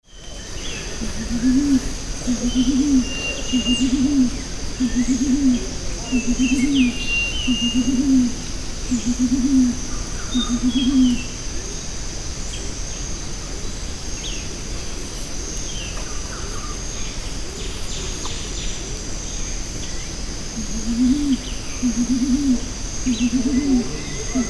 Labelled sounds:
Zoe's Imperial Pigeon (Ducula zoeae)
- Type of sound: song
- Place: Nogoli, Southern Highlands Province, Papua New Guinea
- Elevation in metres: 1250
- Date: 2005-04-23